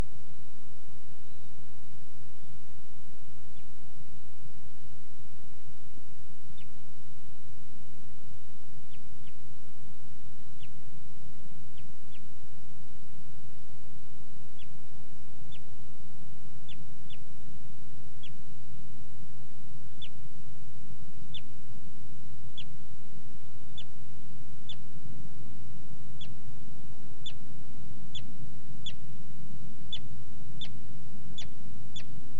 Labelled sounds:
Arctic Tern (Sterna paradisaea)
- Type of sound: flight call
- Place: Carne, Wexford, County Wexford, Ireland
- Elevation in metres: 0
- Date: 2022-07-15 02:00